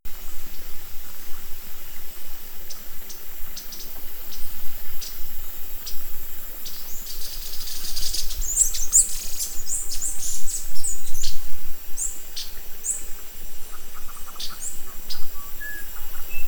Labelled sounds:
Dusky-faced Tanager (Mitrospingus cassinii)
- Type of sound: song
- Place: San Francisco Nature Reserve, Torti, Panama
- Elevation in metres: 320
- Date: 2019-02-07 09:10